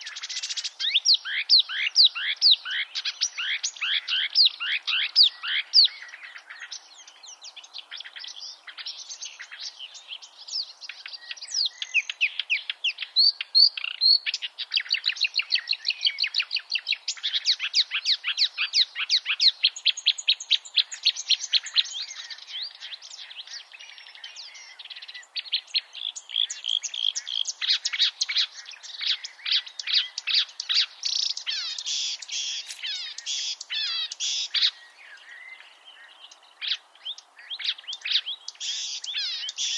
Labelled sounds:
Marsh Warbler (Acrocephalus palustris)
- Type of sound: song